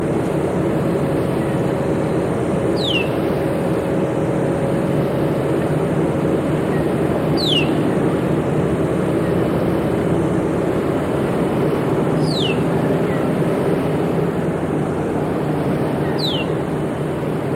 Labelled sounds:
Singing Starling (Aplonis cantoroides)
- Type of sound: song
- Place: Mile 50, Freeport, Papua, Indonesia
- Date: 2002-04-08 11:48